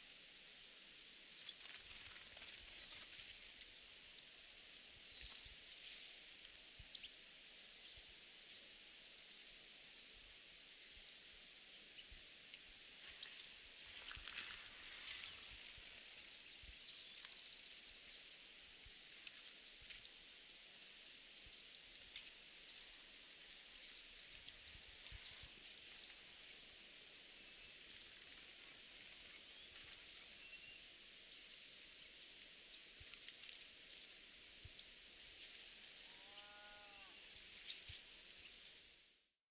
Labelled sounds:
Rusty-bellied Brushfinch (Atlapetes nationi)
- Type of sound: call